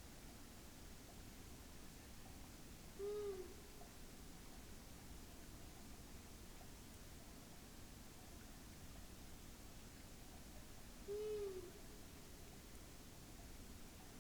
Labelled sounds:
Long-eared Owl (Asio otus)